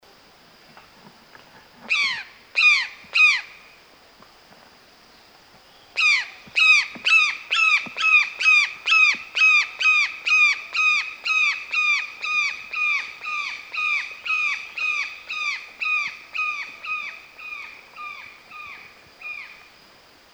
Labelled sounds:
Brown Jay (Psilorhinus morio)
- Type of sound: call
- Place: Rio Bravo Research Area, Orange Walk Dist., Belize
- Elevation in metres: 100
- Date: 1994-02-20